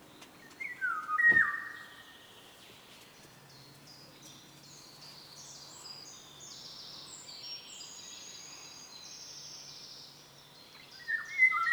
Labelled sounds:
Eurasian Golden Oriole (Oriolus oriolus)
- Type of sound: song
- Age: adult
- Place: Gmina Osieczna (near Osieczna), Leszno County, Greater Poland Voivodeship, Poland
- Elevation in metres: 100
- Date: 2023-05-21 08:57
- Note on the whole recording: Small coniferous forest. Bird singing from a pine. No edit